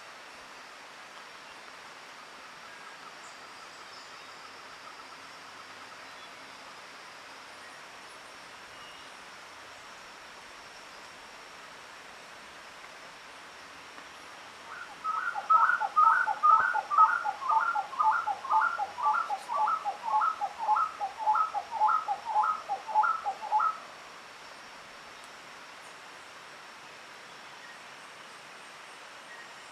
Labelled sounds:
Rufous-fronted Wood Quail (Odontophorus erythrops)
- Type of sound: song